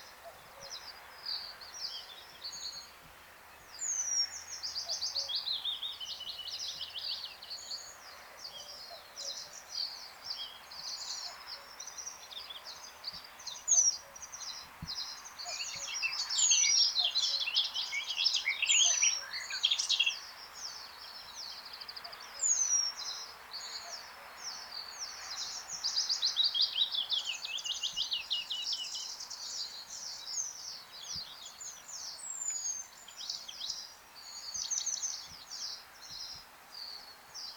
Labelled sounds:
Eurasian Penduline Tit (Remiz pendulinus)
- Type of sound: song